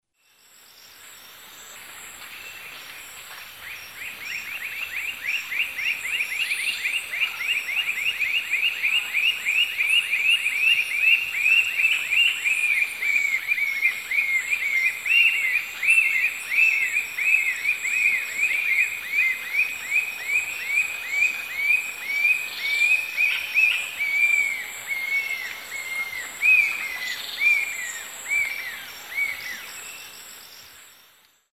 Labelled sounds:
Black-breasted Puffbird (Notharchus pectoralis)
- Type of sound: song
- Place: Esmeraldas: San Lorenzo-Mataje road, Ecuador
- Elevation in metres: 20
- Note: Moore et al. 2013: Bird Sounds of Ecuador DVD 3-4 birds